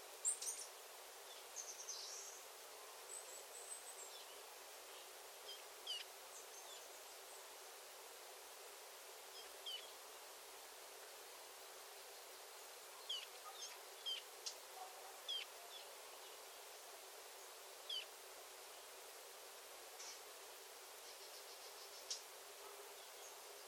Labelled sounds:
Eurasian Blackcap (Sylvia atricapilla)
- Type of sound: call